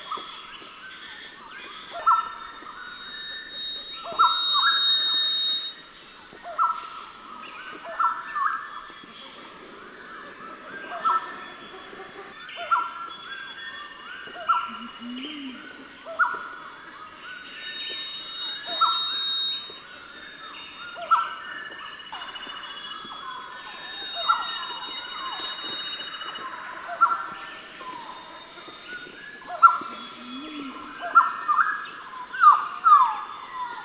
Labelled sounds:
New Guinea Friarbird (Philemon novaeguineae)